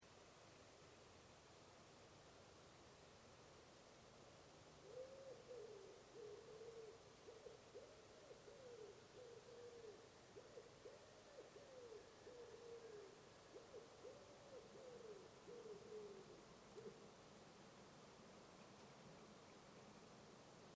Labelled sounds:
Common Wood Pigeon (Columba palumbus)
- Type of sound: song
- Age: adult
- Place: Sgeith Chùrr, Highland, Scotland, United Kingdom
- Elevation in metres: 220
- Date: 2020-04-07 01:19
- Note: Recorded singing during a nocmig session at 0119am, bird likely to have been perched in trees nearby not flying